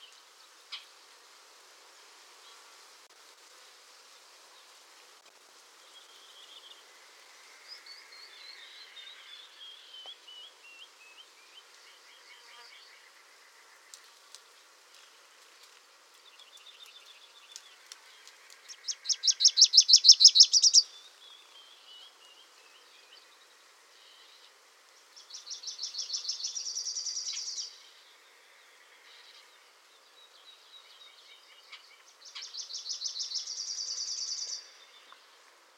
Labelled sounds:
Rufous-capped Warbler (Basileuterus rufifrons)
- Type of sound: song